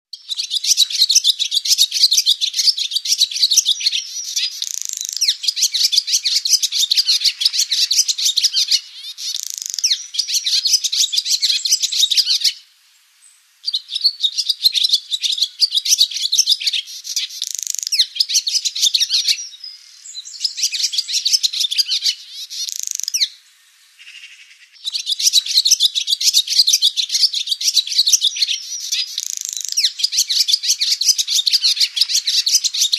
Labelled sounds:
Barn Swallow (Hirundo rustica)
- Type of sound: song
- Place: Laarne, East Flanders, Flemish Region, Belgium
- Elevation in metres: 10
- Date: 2006-06-22 09:00